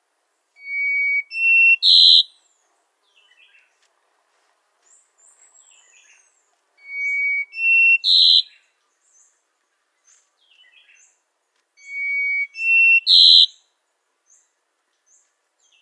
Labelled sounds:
Chestnut-breasted Wren (Cyphorhinus thoracicus)
- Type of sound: song